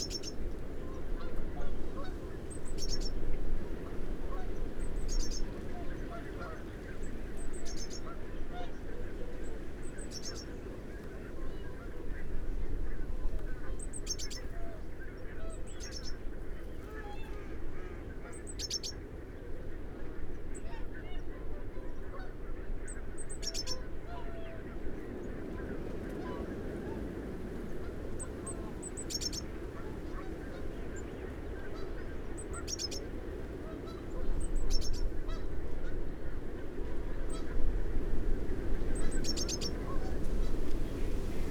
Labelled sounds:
Great Tit (Parus major)
- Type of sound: call, flight call
- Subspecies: newtoni
- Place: Caerlaverock WWT, Dumfriesshire, Scotland, United Kingdom
- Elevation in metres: 10
- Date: 2022-01-29 09:28